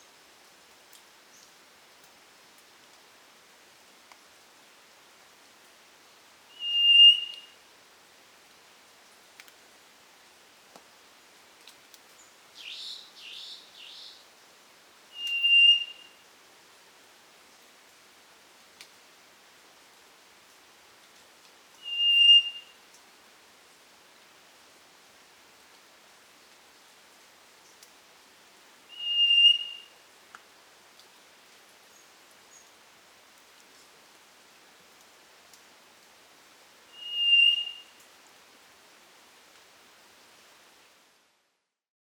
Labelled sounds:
Black Pitohui (Melanorectes nigrescens)
- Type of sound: call